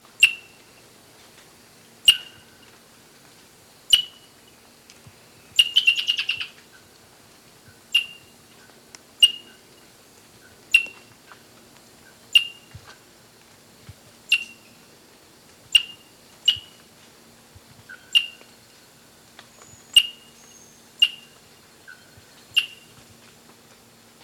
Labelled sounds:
Slaty Bristlefront (Merulaxis ater)
- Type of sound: call
- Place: Ubatuba - Folha Seca road, Sao Paulo, Brazil
- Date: 2004-07-23 10:00
- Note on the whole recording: ID certainty 100%. (Archiv. tape 322 side A track 25 seq. A)